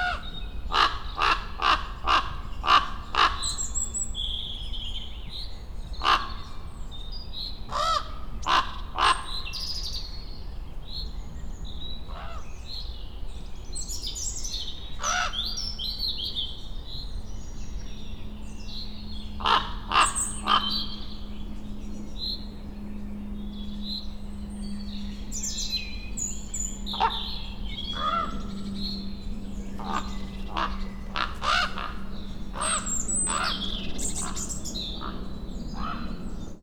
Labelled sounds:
Northern Raven (Corvus corax)
- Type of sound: call